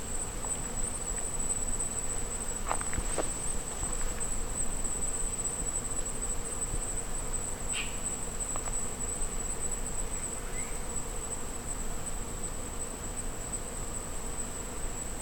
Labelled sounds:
Cook Reed Warbler (Acrocephalus kerearako)
- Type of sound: song